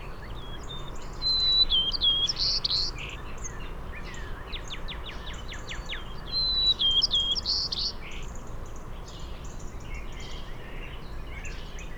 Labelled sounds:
White-crowned Sparrow (Zonotrichia leucophrys)
- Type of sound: song